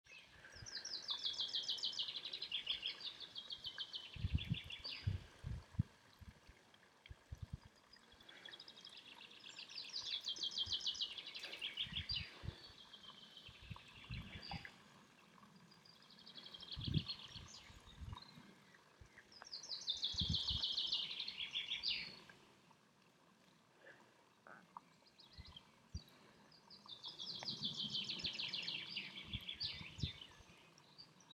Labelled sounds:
Common Chaffinch (Fringilla coelebs)
- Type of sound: song
- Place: Oggebbio, Provincia del Verbano-Cusio-Ossola, Piemonte, Italy
- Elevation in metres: 1200
- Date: 2017-05-25 13:00